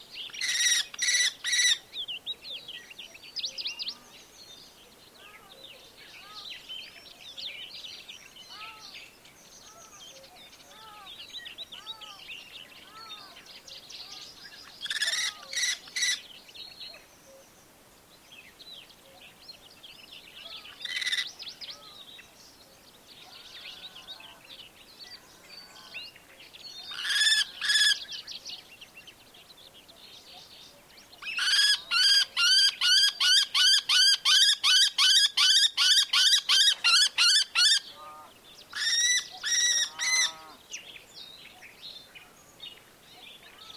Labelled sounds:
Common Kestrel (Falco tinnunculus)
- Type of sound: call